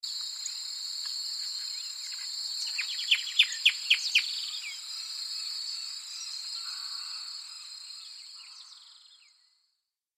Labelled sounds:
Band-tailed Hornero (Furnarius figulus)
- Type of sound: call
- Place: Reserva Ecológica de Guapi Açu (REGUA), RJ, Brazil
- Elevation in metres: 30
- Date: 2015-09-15 06:00